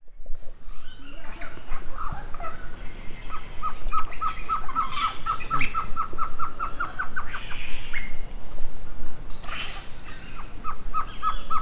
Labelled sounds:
Great Antshrike (Taraba major)
- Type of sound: song
- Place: Reserva Natural Playa Guio, San José del Guaviare, Guaviare, Colombia
- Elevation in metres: 180
- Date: 2013-07-02 12:05
- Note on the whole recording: ID accurancy: 100%. Habitat: Second growth lowland forest. Code: 1090. TASCAM DR 100 MKII with internal mic